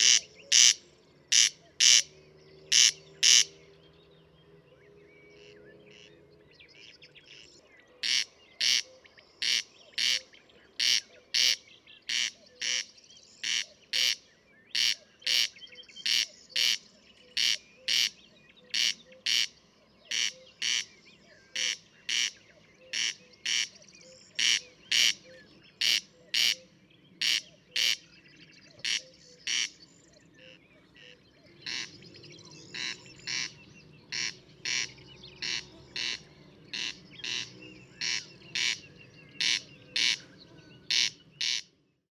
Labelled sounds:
Corn Crake (Crex crex)
- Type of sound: song